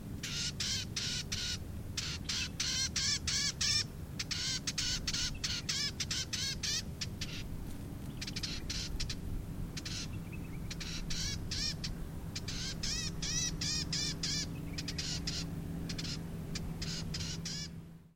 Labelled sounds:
Menetries's Warbler (Curruca mystacea)
- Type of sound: alarm call